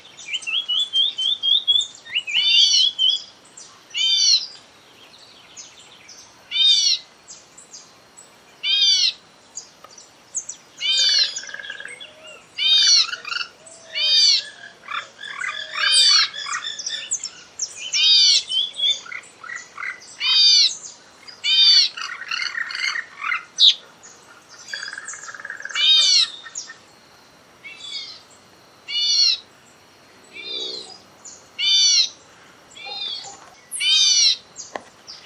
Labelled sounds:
Masked Gnatcatcher (Polioptila dumicola)
- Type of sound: call, song
- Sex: female, male
- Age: adult
- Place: Reserva do Setor Sítio de Recreio Caraíbas-Goiânia, Goiás, Brazil
- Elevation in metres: 750
- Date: 2021-04-08 6:46